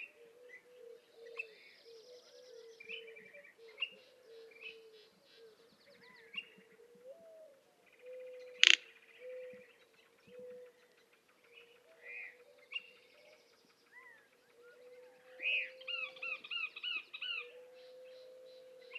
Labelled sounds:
Greater Roadrunner (Geococcyx californianus)
- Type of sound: bill rattle